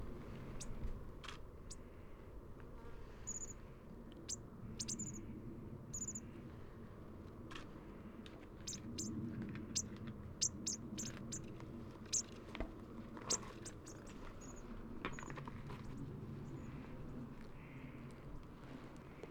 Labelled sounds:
American Bushtit (Psaltriparus minimus)
- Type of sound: call, song
- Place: Grand Canyon Village, Coconino County, Arizona, United States
- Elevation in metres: 2200
- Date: 2018-05-24 08:00
- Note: Día nublado, bosque de Juniper, ave pequeña